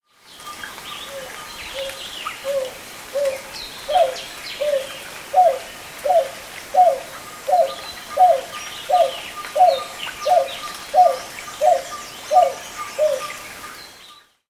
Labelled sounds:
Narina Trogon (Apaloderma narina)
- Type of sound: call
- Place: Port Alfred, Eastern Cape, South Africa
- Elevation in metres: 0
- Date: 2016-10-29 06:54
- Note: Bird calling in an "octave" type hoot, which they do sometimes